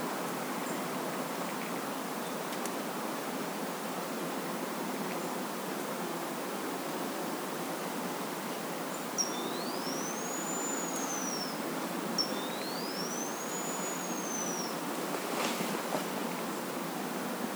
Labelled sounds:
Bumblebee Hummingbird (Selasphorus heloisa)
- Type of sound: song